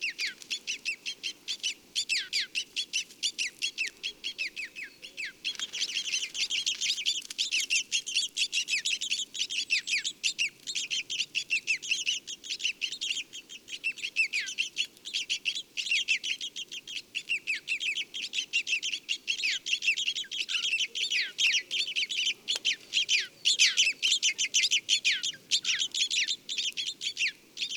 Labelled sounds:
Parrot Crossbill (Loxia pytyopsittacus)
- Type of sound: call